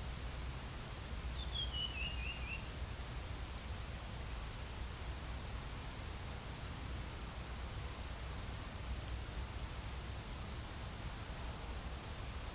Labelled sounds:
Redwing (Turdus iliacus)